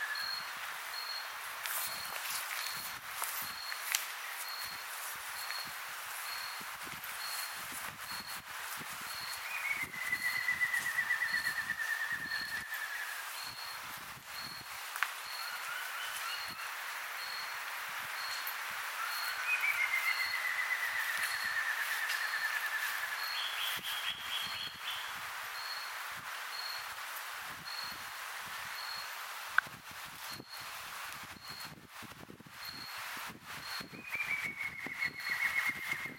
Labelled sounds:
Brown-headed Paradise Kingfisher (Tanysiptera danae)
- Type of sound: song